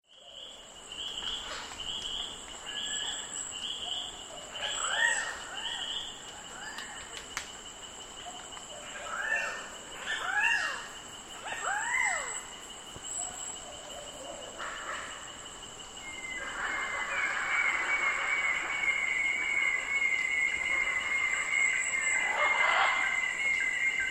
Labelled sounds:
Guianan Cock-of-the-rock (Rupicola rupicola)
- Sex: male
- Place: Boven Coppename, Sipaliwini, Suriname
- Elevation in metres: 140
- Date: 2014-02-28 13:00